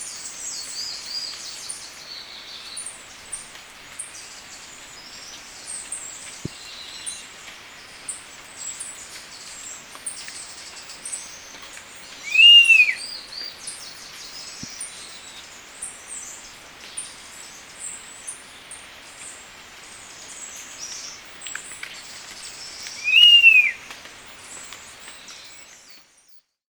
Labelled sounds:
Scaled Fruiteater (Ampelioides tschudii)
- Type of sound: song